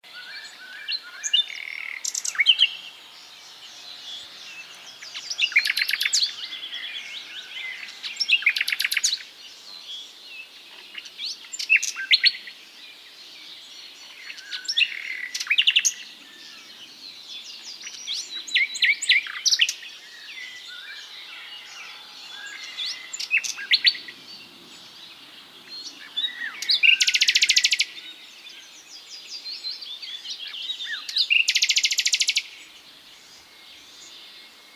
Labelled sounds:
Common Nightingale (Luscinia megarhynchos)
- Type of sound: song
- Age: adult
- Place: Gülpe, village, Germany
- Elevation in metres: 30
- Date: 2021-05-17 14:02